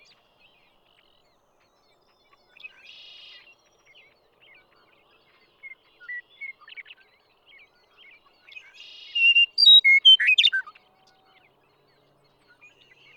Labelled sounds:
Western Meadowlark (Sturnella neglecta)
- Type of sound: song